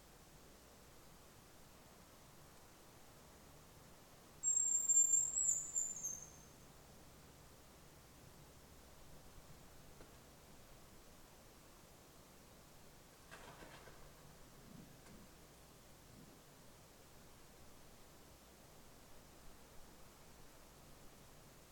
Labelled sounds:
Hazel Grouse (Tetrastes bonasia)
- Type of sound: song